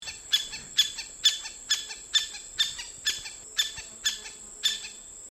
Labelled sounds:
Golden-cheeked Woodpecker (Melanerpes chrysogenys)
- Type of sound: call
- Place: Estacion biologica de Chamela, Jalisco, Mexico
- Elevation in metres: 60
- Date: 2013-01-28 18:00